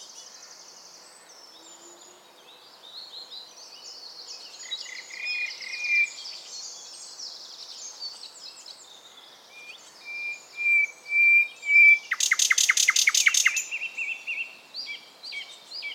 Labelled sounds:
Thrush Nightingale (Luscinia luscinia)
- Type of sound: song